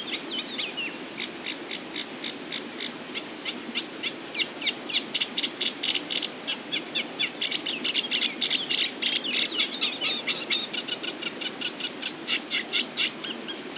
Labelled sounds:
Eurasian Reed Warbler (Acrocephalus scirpaceus)
- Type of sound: song